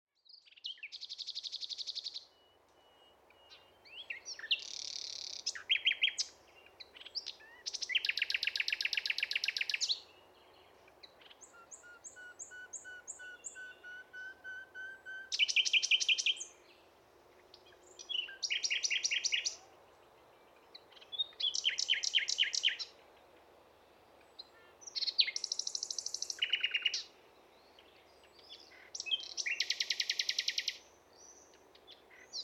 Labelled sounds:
Common Nightingale (Luscinia megarhynchos)
- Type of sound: song
- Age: adult
- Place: Arrondissement de la Rochelle (near Aytré), Charente-Maritime, Nouvelle-Aquitaine, France
- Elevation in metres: 0
- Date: 2023-04-27 21:30